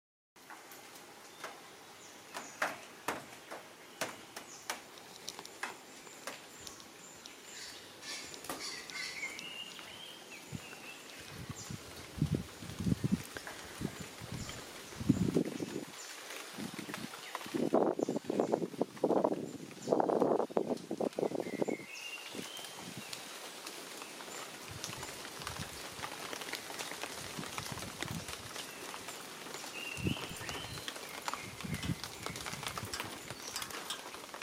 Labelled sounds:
Bassian Thrush (Zoothera lunulata)
- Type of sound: song
- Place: Mount Glorious, Moreton Bay Regional, Queensland, Australia
- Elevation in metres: 700
- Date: 2015-03-15 12:30
- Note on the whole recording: All records of Bassian Thrush on Mt Glorious are disputed. The presence of a Common Blackbird on our property in November 2017 has been used as further evidence that Bassian Thrush do not occur on Mt Glorious. This recording was originally taken as a video to obtain a record of a bird singing in the rainforest. It has recently been converted to an MP3. The spectrogram from this recording, whilst faint, supports the identification of Bassian Thrush